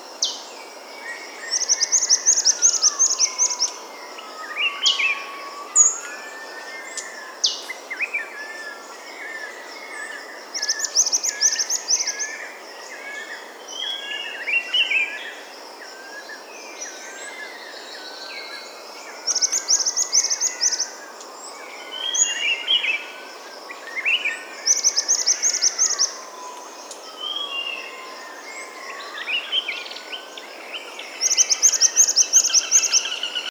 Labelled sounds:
Bar-winged Flycatcher-shrike (Hemipus picatus)
- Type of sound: song